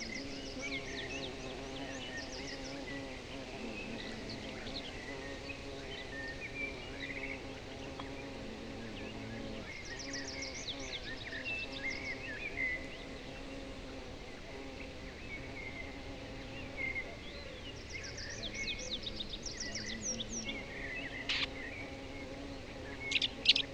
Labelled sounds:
Red-backed Shrike (Lanius collurio)
- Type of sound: song